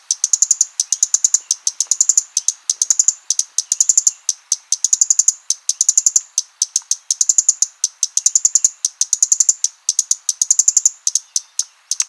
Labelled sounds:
Fire-breasted Flowerpecker (Dicaeum ignipectus)
- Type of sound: call
- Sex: male
- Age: adult
- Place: Phu Lung Wildlife Santuary, Thailand
- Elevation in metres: 1500
- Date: 2022-02-23 08:30